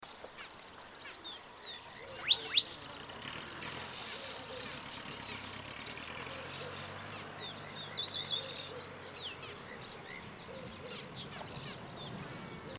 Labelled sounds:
African Pied Wagtail (Motacilla aguimp)
- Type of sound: call
- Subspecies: vidua
- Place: Mvuu, Liwonde, Malawi
- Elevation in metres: 480
- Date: 2015-12-06 17:04